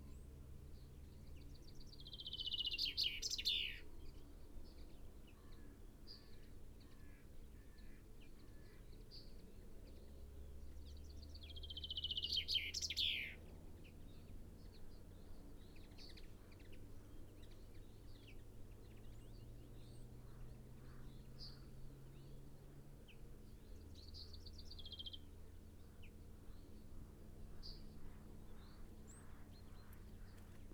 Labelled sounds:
Common Chaffinch (Fringilla coelebs)
- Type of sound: song
- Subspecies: coelebs
- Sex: male
- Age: adult
- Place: Ryedale District (near Weaverthorpe), North Yorkshire, England, United Kingdom
- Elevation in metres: 90
- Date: 2022-04-03 06:39